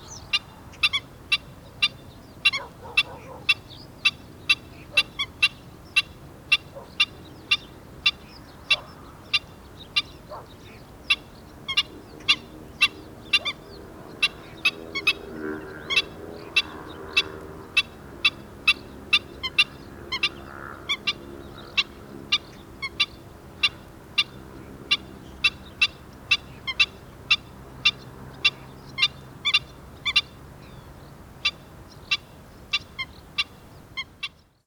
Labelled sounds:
Black-winged Stilt (Himantopus himantopus)
- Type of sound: alarm call